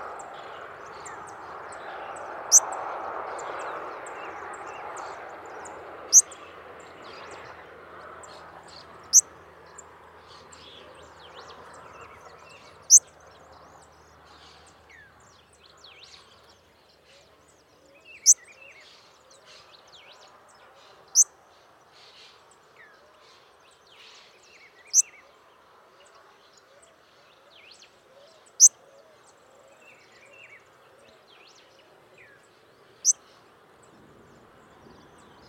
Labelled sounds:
Crowned Slaty Flycatcher (Griseotyrannus aurantioatrocristatus)
- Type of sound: call